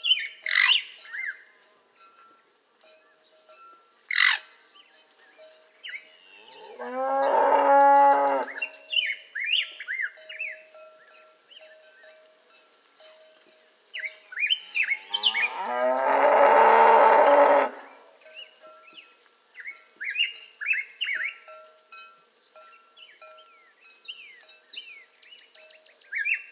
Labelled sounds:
Yellow Grosbeak (Pheucticus chrysopeplus)